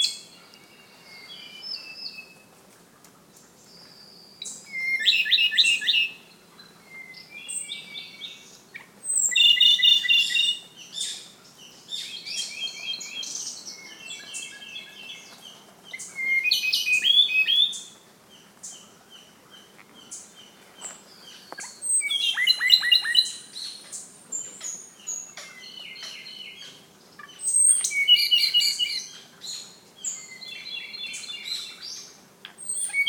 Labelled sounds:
Ryukyu Robin (Larvivora komadori)
- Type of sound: song